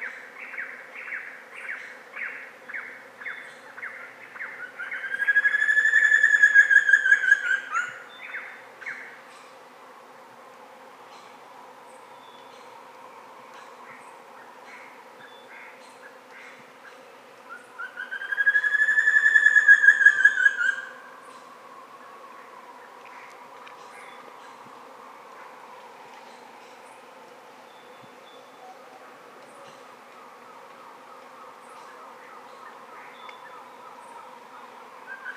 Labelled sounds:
Buff-throated Woodcreeper (Xiphorhynchus guttatus)
- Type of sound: song